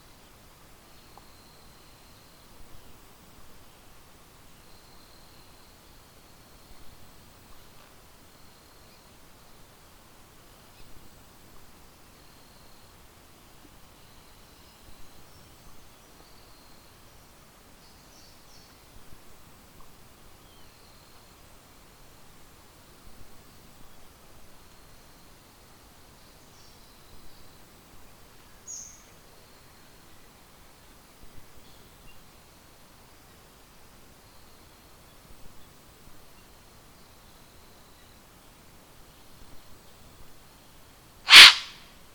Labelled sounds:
Western Parotia (Parotia sefilata)
- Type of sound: song